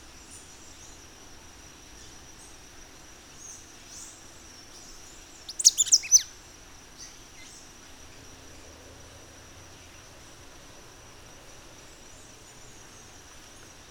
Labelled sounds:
White-lored Euphonia (Euphonia chrysopasta)
- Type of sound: call